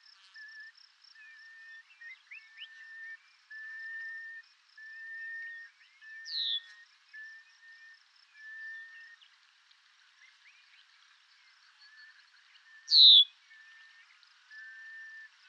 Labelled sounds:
Long-billed Curlew (Numenius americanus)